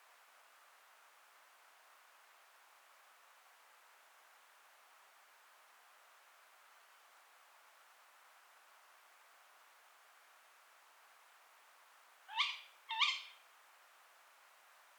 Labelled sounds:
Tawny Owl (Strix aluco)